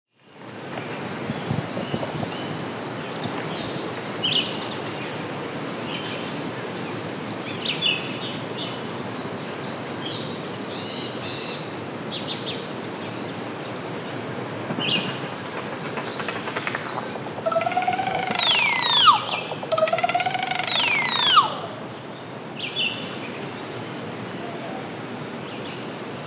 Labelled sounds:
Chivi Vireo (Vireo chivi)
- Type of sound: call, song
- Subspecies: tobagensis
- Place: Shurland James Hummingbird Nature Park, Eastern Tobago, Trinidad & Tobago
- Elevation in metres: 360
- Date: 2019-02-23 10:30
- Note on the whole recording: Natural song and calls from an unseen bird perched on nest in subcanopy of disturbed humid forest around gap